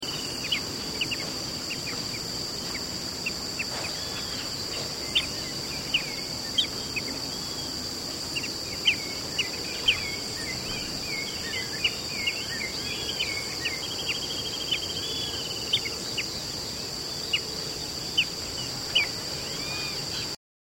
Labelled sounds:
Lesser Yellowlegs (Tringa flavipes)
- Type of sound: call
- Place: Campo Mourão, estado do Paraná., Brazil
- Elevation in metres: 500
- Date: 2017-01-11 07:30